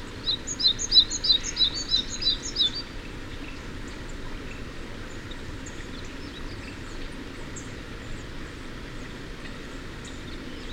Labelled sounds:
Japanese Tit (Parus minor)